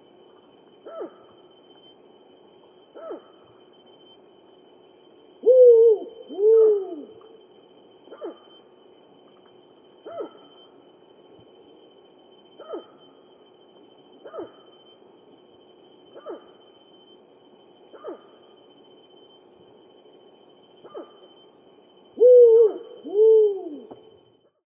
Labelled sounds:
Spotted Eagle-Owl (Bubo africanus)
- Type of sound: song